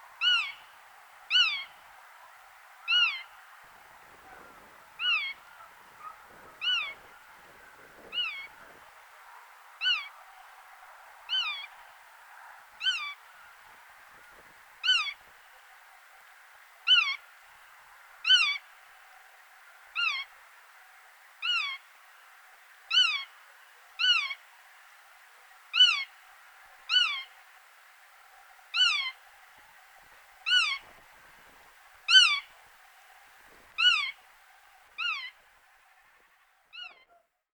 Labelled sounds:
Black-tailed Godwit (Limosa limosa)